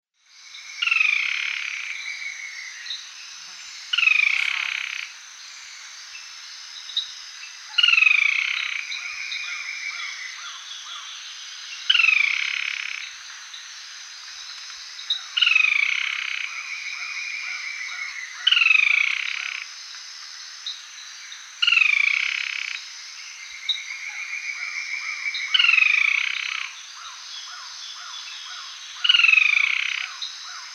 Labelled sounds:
Chestnut-crowned Foliage-gleaner (Automolus rufipileatus)
- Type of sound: song
- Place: Pantiacolla Lodge, Madre de Dios, Peru
- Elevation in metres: 420
- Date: 2009-07-29 07:00
- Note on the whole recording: ID certainty 90%, bird not seen